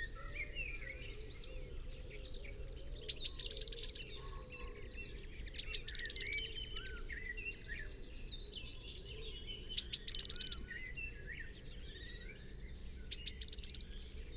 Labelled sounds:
Great Tit (Parus major)
- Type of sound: call